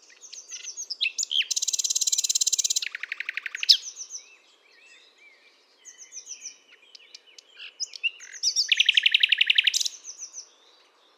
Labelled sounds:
Common Nightingale (Luscinia megarhynchos)
- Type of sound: song